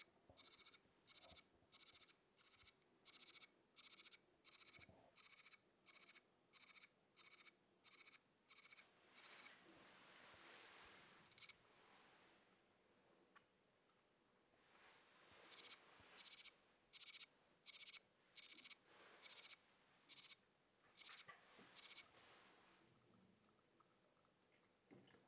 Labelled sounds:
Platycleis intermedia
- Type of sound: calling song
- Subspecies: microniseos
- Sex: male
- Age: adult
- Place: Rhodos, 7 km S of Gennadi, 2007-06-07, Greece
- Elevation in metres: 25
- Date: 2007-06-08 22:46
- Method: studio recording
- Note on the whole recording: Male A4,coll.LW